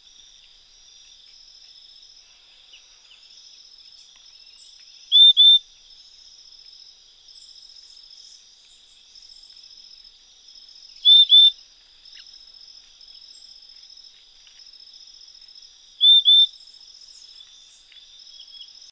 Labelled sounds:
Purple-throated Euphonia (Euphonia chlorotica)
- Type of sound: call